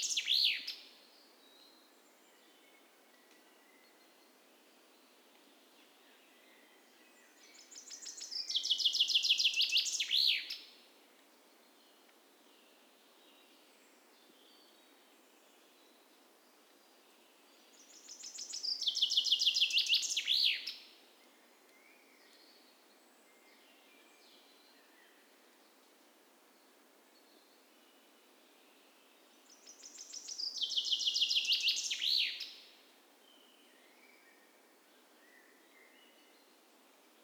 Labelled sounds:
Common Chaffinch (Fringilla coelebs)
- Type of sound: song